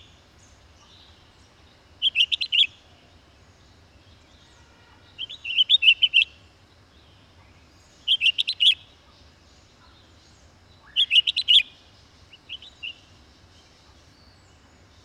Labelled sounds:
Red-whiskered Bulbul (Pycnonotus jocosus)
- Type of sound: song